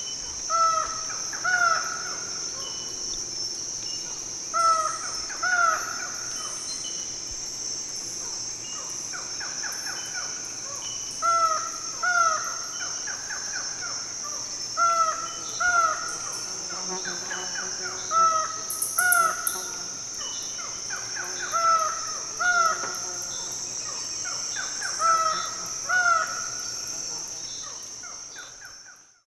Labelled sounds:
Lined Forest Falcon (Micrastur gilvicollis)